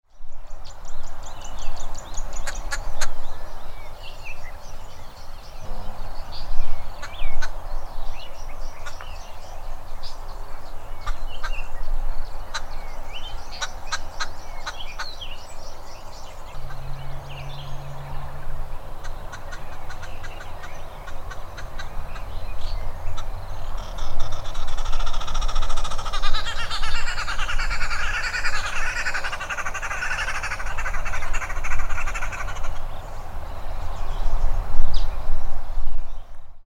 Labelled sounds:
Green Wood Hoopoe (Phoeniculus purpureus)
- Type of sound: call, song
- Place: Moreleta Kloof Nature Reserve, Pretoria, Gauteng, South Africa
- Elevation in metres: 1500
- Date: 2015-10-26 08:00
- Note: 3-4 birds moving around smallish trees at the interface of a wooded slope and a more open grassy area. Single calls are presumably contact calls between individuals to retain flock cohesion. Brief communal song display between 2 birds towards the end. Some silent stretches edited out